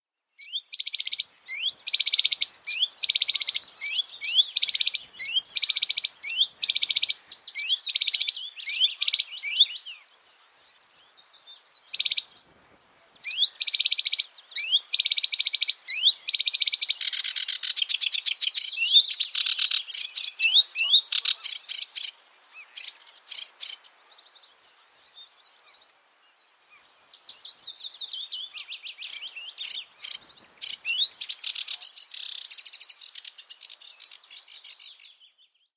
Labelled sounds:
Sedge Warbler (Acrocephalus schoenobaenus)
- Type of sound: song
- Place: Den Hoorn Texel, Texel, Noord-Holland, Netherlands
- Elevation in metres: 0
- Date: 2017-05-06 10:30